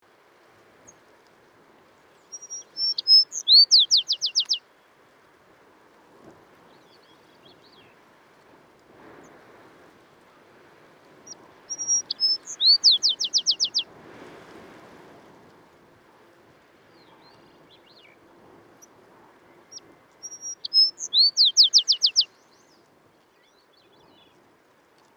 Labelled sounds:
American Tree Sparrow (Spizelloides arborea)
- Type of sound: song
- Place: Nome, Nome Census Area, Alaska, United States
- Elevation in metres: 0
- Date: 2017-06-05 18:23